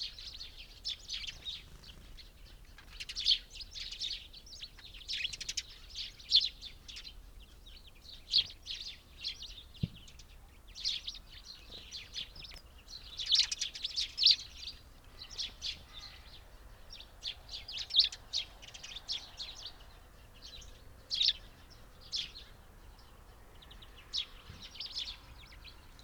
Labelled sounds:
Eurasian Tree Sparrow (Passer montanus)
- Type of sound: call